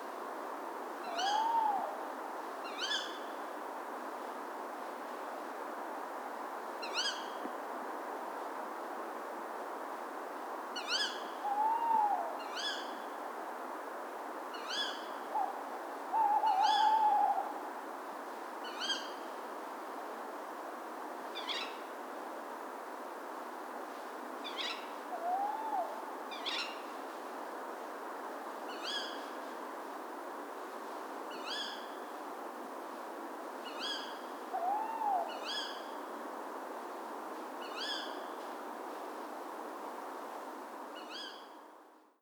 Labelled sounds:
Tawny Owl (Strix aluco)